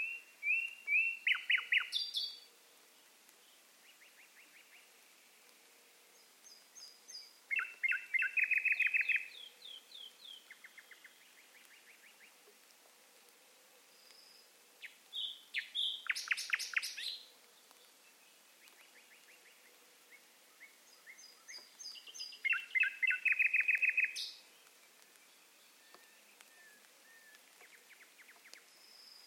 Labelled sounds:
Common Nightingale (Luscinia megarhynchos)
- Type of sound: song